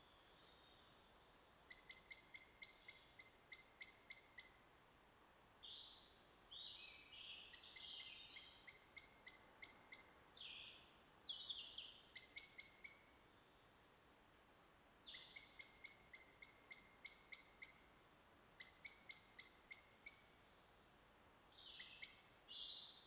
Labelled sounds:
Common Blackbird (Turdus merula)
- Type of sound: call